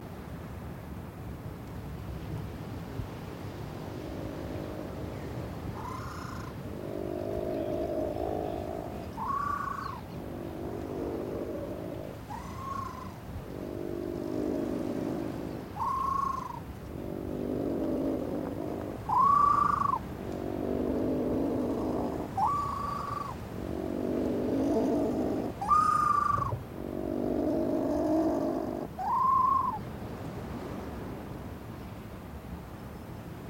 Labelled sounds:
Little Penguin (Eudyptula minor)
- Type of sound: call
- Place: Oamaru, Waitaki District, Otago, New Zealand
- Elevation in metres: 0
- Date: 2020-02-03 22:00